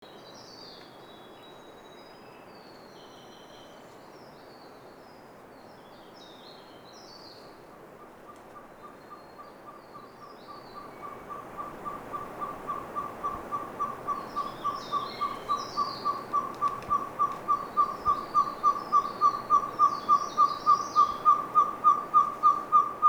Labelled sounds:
Red-breasted Partridge (Arborophila hyperythra)
- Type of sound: song
- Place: Mount Kinabalu, Sabah, Borneo, Malaysia
- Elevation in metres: 1700
- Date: 2010-09-20 10:20